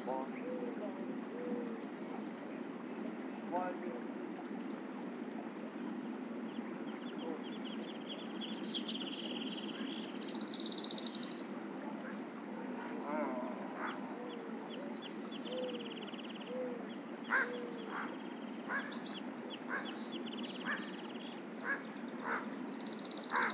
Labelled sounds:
Northern Parula (Setophaga americana)
- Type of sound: song